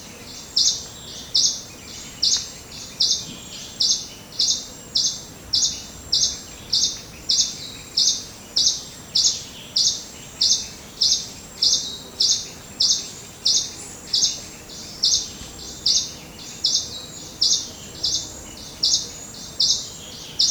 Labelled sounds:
Long-billed Hermit (Phaethornis longirostris)
- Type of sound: song